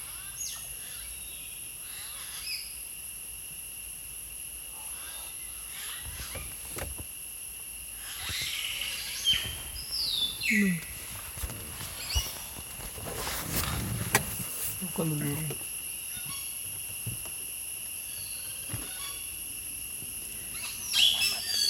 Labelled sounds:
Southern Hill Myna (Gracula indica)